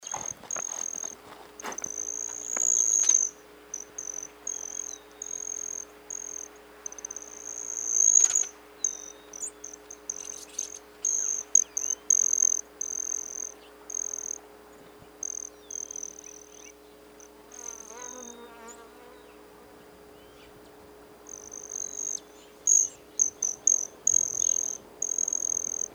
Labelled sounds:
Broad-tailed Hummingbird (Selasphorus platycercus)
- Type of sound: display, wing whine
- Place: Portal, Arizona, United States
- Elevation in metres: 1400
- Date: 2013-03-07 12:48
- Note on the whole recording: silent hovering in the gaps between wing whines during displays; some power line interference; 2nd recording of this individual (and all of my recordings from Portal in 2013 probably come from a limited number of individuals)